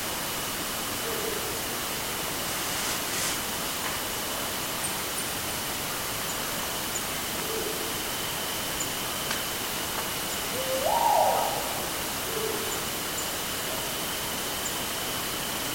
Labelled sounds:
African Wood Owl (Strix woodfordii)
- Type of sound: call